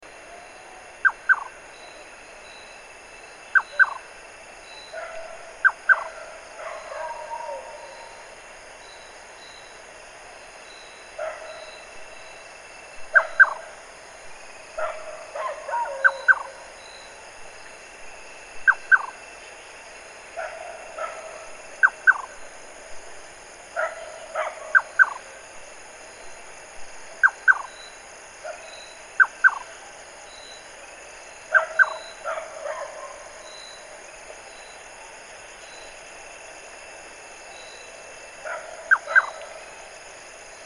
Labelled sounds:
Philippine Nightjar (Caprimulgus manillensis)
- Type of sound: song
- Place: Rajah Sikatuna NP, Bohol, Philippines
- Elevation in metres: 380
- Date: 2001-02-05 20:04